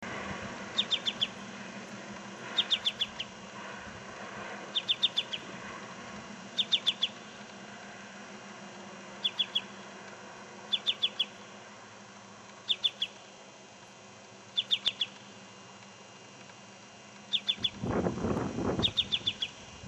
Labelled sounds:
Wood Sandpiper (Tringa glareola)
- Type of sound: call
- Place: Sneum Digesø, Nationalpark Vadehavet, Esbjerg Municipality, Region Syddanmark, Denmark
- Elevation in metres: 0
- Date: 2008-06-24